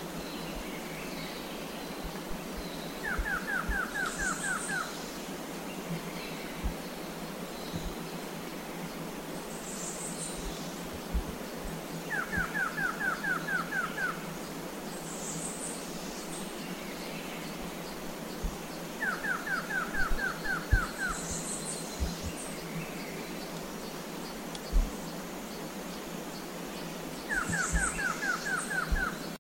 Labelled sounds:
Variable Antshrike (Thamnophilus caerulescens)
- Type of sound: song